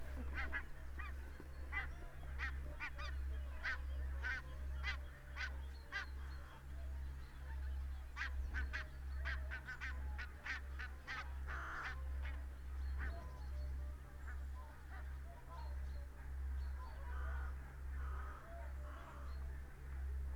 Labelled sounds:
Barnacle Goose (Branta leucopsis)
- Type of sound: call, flight call
- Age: adult
- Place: Caerlaverock WWT, Dumfriesshire, Scotland, United Kingdom
- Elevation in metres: 10
- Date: 2021-01-22 08:07
- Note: Barnacle geese call ... dap 4060s in parabolic to MixPre3 ... not edited ... background noise